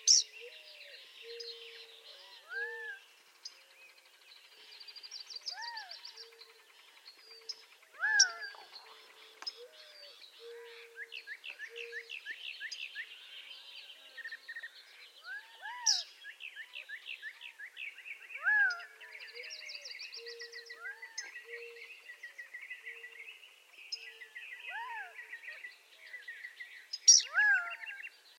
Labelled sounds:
Blue Grosbeak (Passerina caerulea)
- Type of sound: call